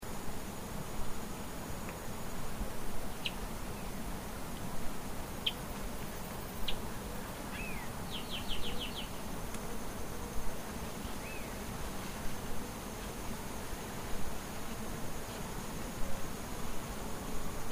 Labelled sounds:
Rufous-sided Crake (Laterallus melanophaius)
- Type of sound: alarm call
- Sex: male
- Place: Alrededores Lago Limon (Itiyuro), Salvador Mazza, Salta, Argentina
- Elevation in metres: 700
- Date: 2013-01-22 12:00
- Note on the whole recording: Flight wing noise